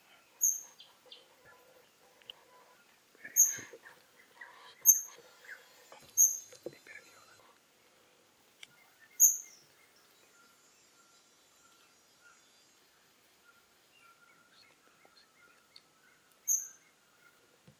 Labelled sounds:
Buff-throated Saltator (Saltator maximus)
- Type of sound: call
- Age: adult
- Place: Sinop, Cascalheiras - Mato Grosso, Brazil
- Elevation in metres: 340
- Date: 2022-09-18 8:52
- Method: in the hand